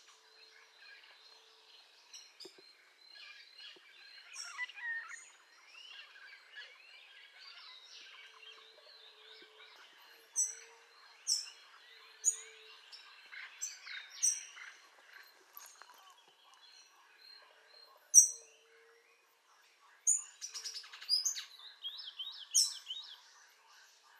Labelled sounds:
Cinnamon-bellied Saltator (Saltator grandis)